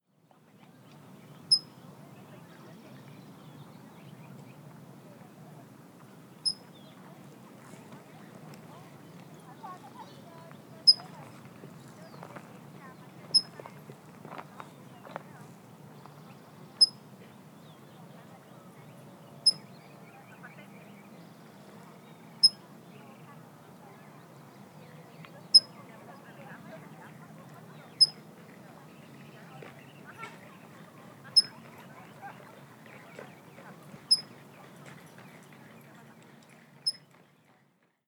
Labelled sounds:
California Towhee (Melozone crissalis)
- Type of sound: call
- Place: Rancho Palos Verdes, California, Portuguese Bend Reserve, United States
- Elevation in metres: 280
- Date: 2018-04-28 8:18